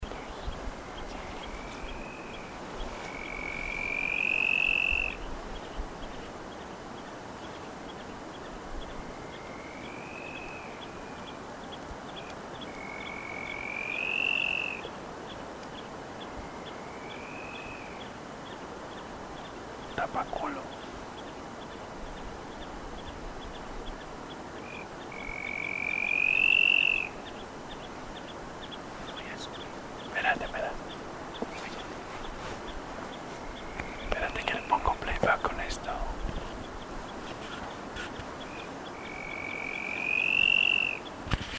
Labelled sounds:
Stripe-headed Antpitta (Grallaria andicolus)
- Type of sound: song
- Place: Abra Malaga (polilepys forest), Peru
- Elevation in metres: 3500
- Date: 2011-10-13 08:00